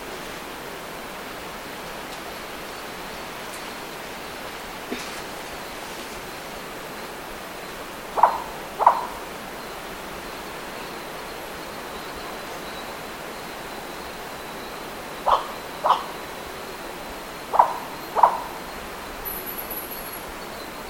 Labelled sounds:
Cinnabar Boobook (Ninox ios)
- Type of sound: song